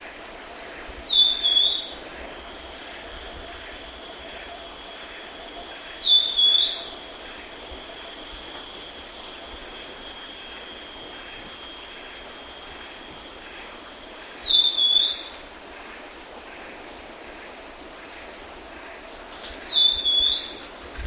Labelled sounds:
Bornean Black-capped Babbler (Pellorneum capistratoides)
- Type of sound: song
- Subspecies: morrelli
- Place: Paya Maga, Sarawak, Borneo, Malaysia
- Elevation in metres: 1200
- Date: 2014-11-02 09:30